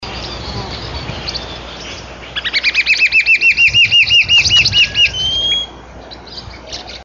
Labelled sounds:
Green-backed Becard (Pachyramphus viridis)
- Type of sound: song
- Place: Brazil Lagoa Grande, Pernambuco State, Brazil
- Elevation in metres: 250
- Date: 2004-03-13 07:30